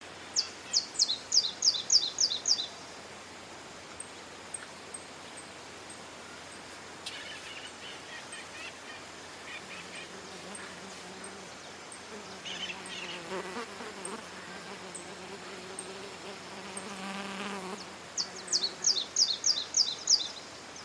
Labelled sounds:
Saffron Finch (Sicalis flaveola)
- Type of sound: song
- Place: Arcos, Minas Gerais, Brazil
- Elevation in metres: 750
- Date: 2013-05-01 10:00